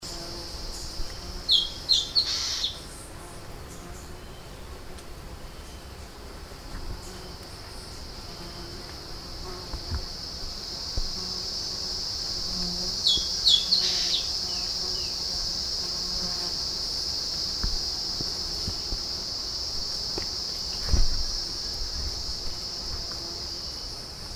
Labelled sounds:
Streak-headed Antbird (Drymophila striaticeps)
- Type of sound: song
- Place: Apia, Reserva Forestal de AguaBonita (Risaralda), Colombia
- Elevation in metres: 1780
- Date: 2012-07-24